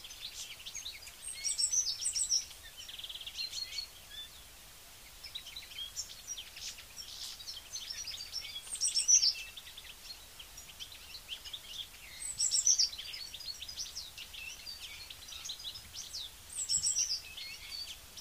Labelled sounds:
Common Linnet (Linaria cannabina)